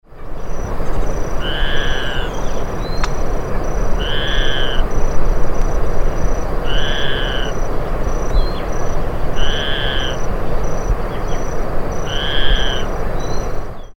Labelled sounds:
Ocellated Crake (Micropygia schomburgkii)
- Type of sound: call
- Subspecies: chapmani
- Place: Above Cirialo, Cusco, Peru
- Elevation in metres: 850
- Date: 2009-03-13 17:50
- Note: New site for the species; common here. Song also recorded but extremely poor quality